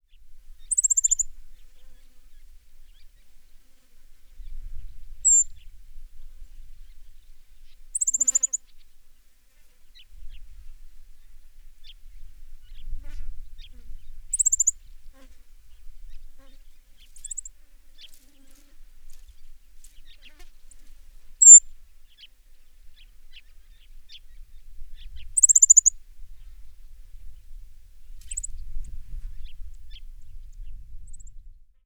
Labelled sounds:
Eyrean Grasswren (Amytornis goyderi)
- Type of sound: call, song
- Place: Birdsville, Diamantina Shire, Queensland, Australia
- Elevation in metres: 50
- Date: 2013-05-06 08:00